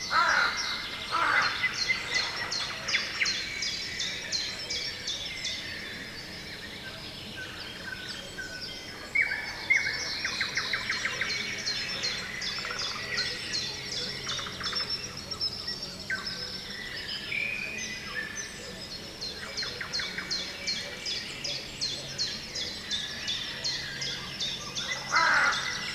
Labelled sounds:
Common Chiffchaff (Phylloscopus collybita)
- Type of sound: song